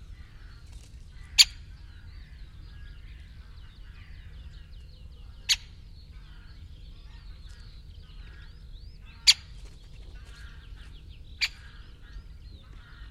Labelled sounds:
Great Spotted Woodpecker (Dendrocopos major)
- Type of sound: call